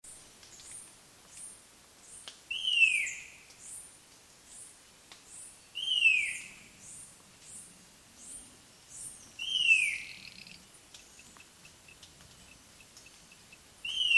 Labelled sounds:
Ocellated Tapaculo (Acropternis orthonyx)
- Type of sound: song
- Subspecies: infuscatus
- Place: Nanegalito (near Tandayapa), Distrito Metropolitano de Quito, Pichincha, Ecuador
- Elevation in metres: 1800
- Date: 2019-10-30 10:00